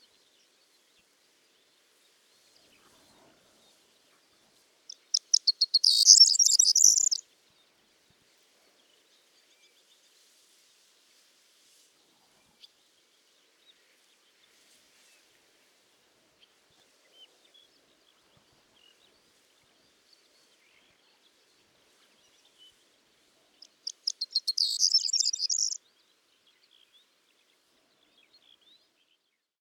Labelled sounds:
Corn Bunting (Emberiza calandra)
- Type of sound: song